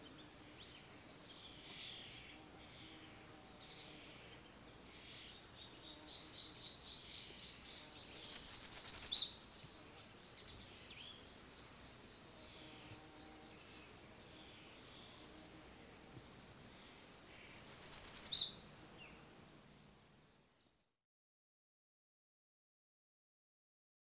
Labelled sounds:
American Yellow Warbler (Setophaga aestiva)
- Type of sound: song